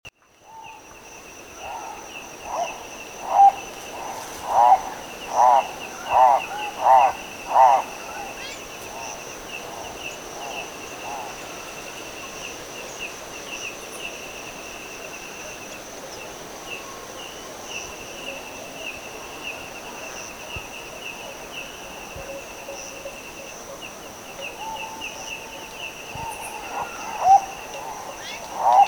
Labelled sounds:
Schalow's Turaco (Tauraco schalowi)
- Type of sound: call
- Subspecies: schalowi
- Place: Maasai Education Centre, Narok County, Kenya
- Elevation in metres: 1850
- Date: 2017-03-23 18:30